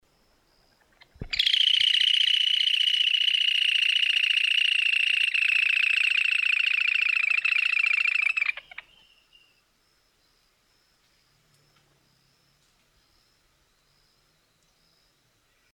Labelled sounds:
Russet-crowned Crake (Rufirallus viridis)
- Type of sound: call, song
- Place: Carajás National Park - Parauapebas - Pará - Brasíl, Brazil
- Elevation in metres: 510
- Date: 2017-04-22 09:30